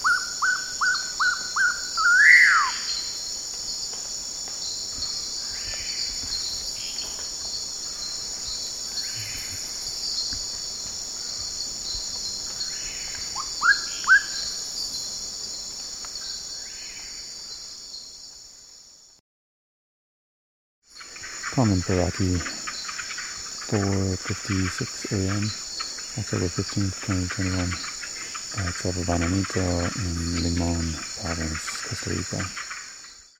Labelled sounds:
Pauraque (Nyctidromus albicollis)